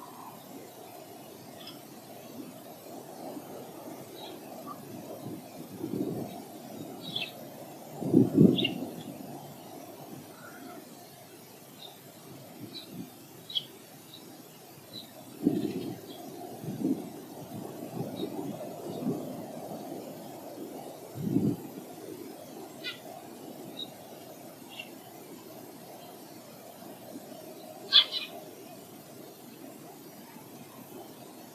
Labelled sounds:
Eurasian Tree Sparrow (Passer montanus)